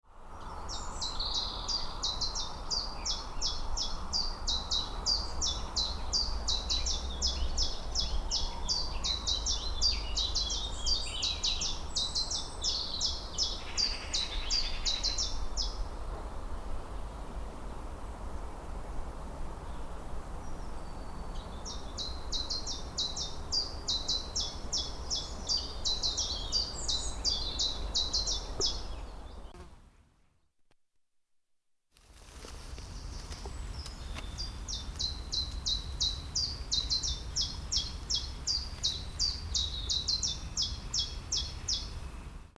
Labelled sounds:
Common Chiffchaff (Phylloscopus collybita)
- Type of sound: song
- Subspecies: collybita
- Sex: male
- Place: Horsell, Surrey, England, United Kingdom
- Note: A slightly unusual song variant